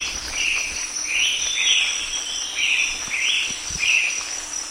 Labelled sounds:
Yellow-bellied Bulbul (Alophoixus phaeocephalus)
- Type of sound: song
- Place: Tabin Wildlife Preserve, Lahad Datu, Sabah, Malaysia
- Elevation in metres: 280
- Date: 2013-08-24 09:30